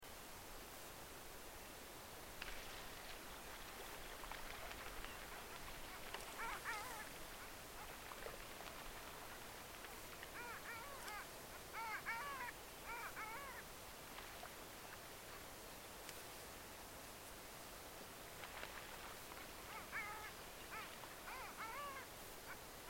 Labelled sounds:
Long-tailed Duck (Clangula hyemalis)
- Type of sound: call
- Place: Ammarnas, Swedish Lapland, Sweden
- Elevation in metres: 841
- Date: 2009-06-20 20:40